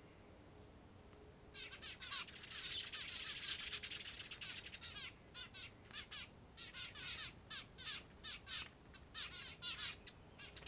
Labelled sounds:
Eurasian Tree Sparrow (Passer montanus)